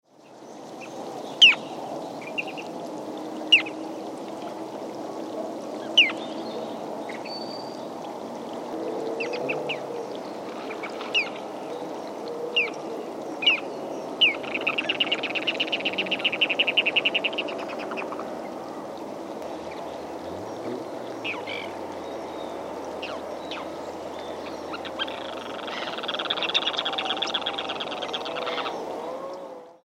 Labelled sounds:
Ruddy Turnstone (Arenaria interpres)
- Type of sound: call
- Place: Touza das Aceñas, O Carreirón, Arousa, Pontevedra, Galicia, Spain
- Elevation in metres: 0
- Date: 2022-01-28 17:30
- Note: HPF 400